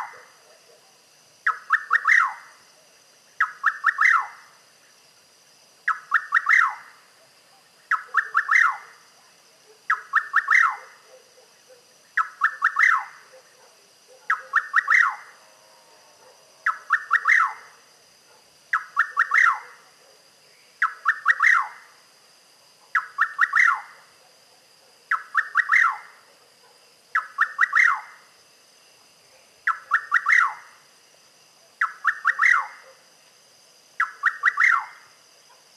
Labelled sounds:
Rufous Nightjar (Antrostomus rufus)
- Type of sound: song